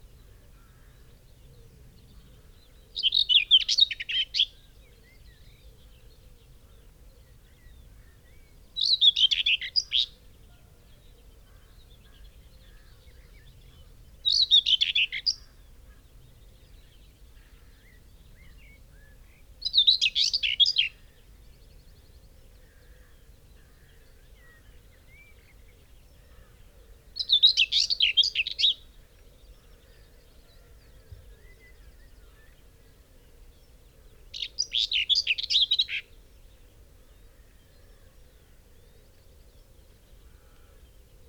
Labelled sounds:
Common Whitethroat (Curruca communis)
- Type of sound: song